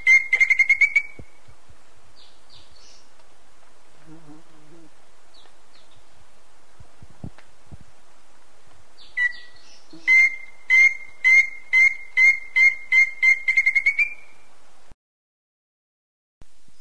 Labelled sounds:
Chestnut-naped Antpitta (Grallaria nuchalis)